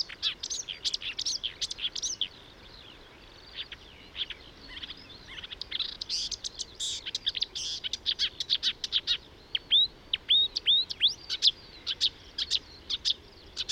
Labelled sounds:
Marsh Warbler (Acrocephalus palustris)
- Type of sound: song